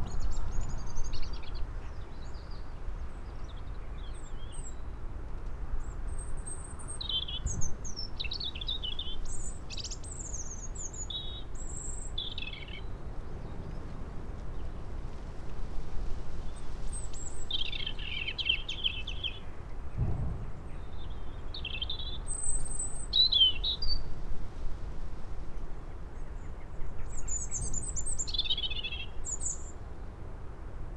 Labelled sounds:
European Robin (Erithacus rubecula)
- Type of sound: song